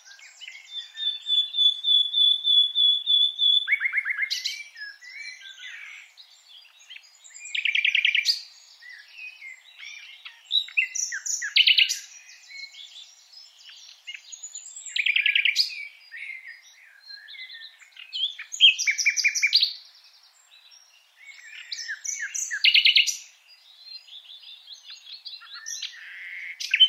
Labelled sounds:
Common Nightingale (Luscinia megarhynchos)
- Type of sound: song